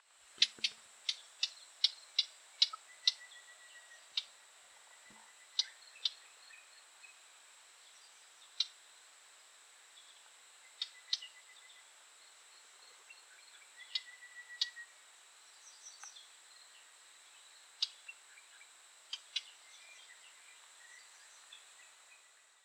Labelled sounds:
Thick-billed Warbler (Arundinax aedon)
- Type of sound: call
- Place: Muang Feuang, Vientiane Province, Laos
- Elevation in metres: 240
- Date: 2022-02-05 07:30